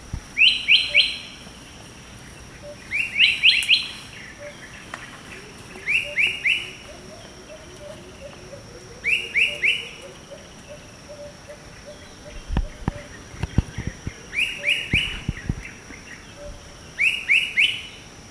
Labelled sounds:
Dusky Long-tailed Cuckoo (Cercococcyx mechowi)
- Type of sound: song
- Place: Semuliki National Park, Uganda
- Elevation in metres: 700
- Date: 2023-07-05 08:00